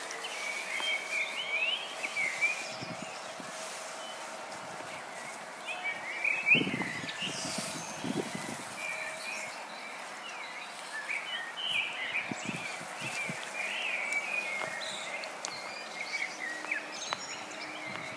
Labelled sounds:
Common Blackbird (Turdus merula)
- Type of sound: song
- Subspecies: merula
- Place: Puilboreau, La Rochelle, Charente-Maritime, Nouvelle-Aquitaine, France
- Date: 2016-03-25 06:00
- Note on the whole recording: Several males in a beautiful dawn chorus heard from all over the yard. Apparently the only thrush here by early spring